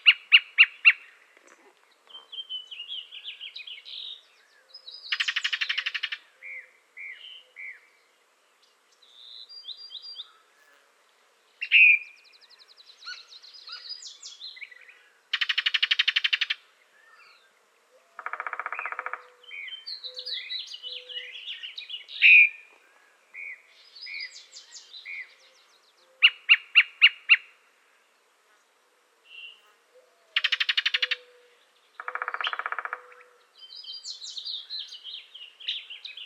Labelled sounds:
Yellow-breasted Chat (Icteria virens)
- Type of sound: song